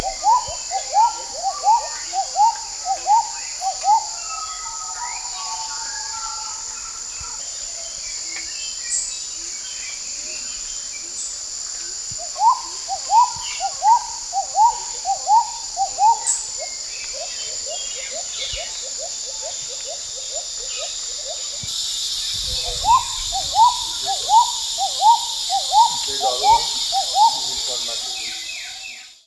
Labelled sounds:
Claret-breasted Fruit Dove (Ptilinopus viridis)
- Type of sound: song
- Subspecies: geelvinkianus
- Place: Biak, Papua Barat (West Papua), Indonesia
- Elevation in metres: 120
- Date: 2018-08-19 08:00